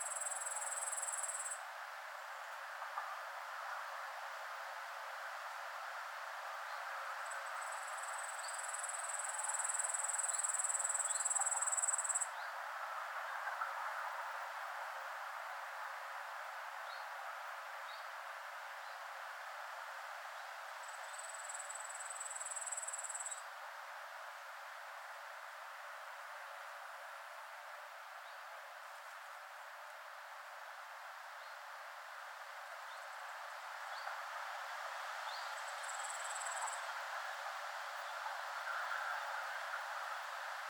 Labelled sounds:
Common Chiffchaff (Phylloscopus collybita)
- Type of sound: call